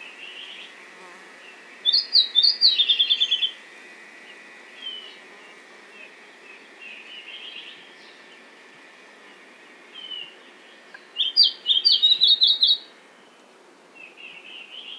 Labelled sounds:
White-spectacled Warbler (Phylloscopus intermedius)
- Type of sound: song